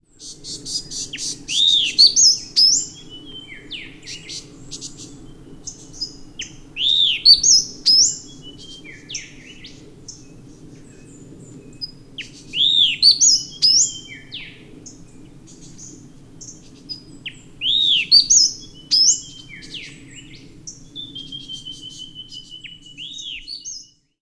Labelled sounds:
Eastern Bristlebird (Dasyornis brachypterus)
- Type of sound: song
- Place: Barren Grounds, The Council of the Municipality of Kiama, New South Wales, Australia
- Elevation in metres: 600
- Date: 2013-01-03 07:00